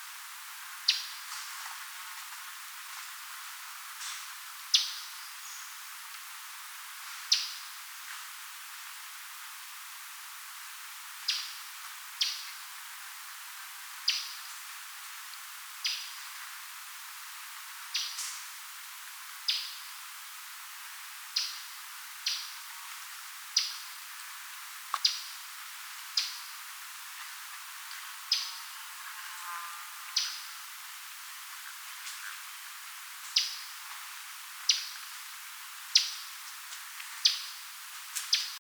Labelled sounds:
Evergreen Forest Warbler (Bradypterus lopezi)
- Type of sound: call